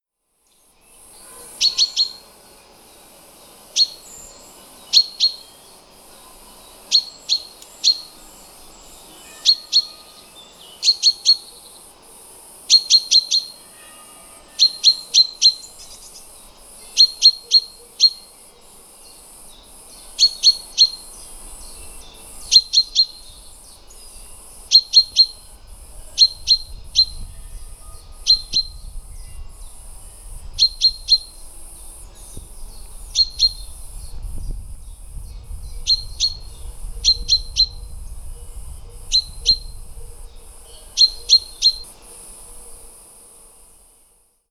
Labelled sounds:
Common Chaffinch (Fringilla coelebs)
- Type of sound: call
- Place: Savelli, Province of Crotone, Calabria, Italy
- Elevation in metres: 1400
- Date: 2023-07-13 11:04